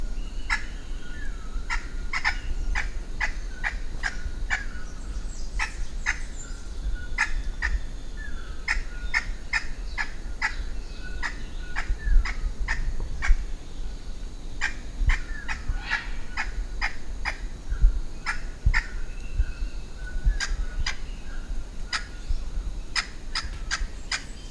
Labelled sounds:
Red-necked Aracari (Pteroglossus bitorquatus)
- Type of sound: call
- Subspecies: reichenowi
- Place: Tapirapé Aquirí National Forest, Brazil
- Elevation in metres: 220
- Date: 2021-08-09 08:30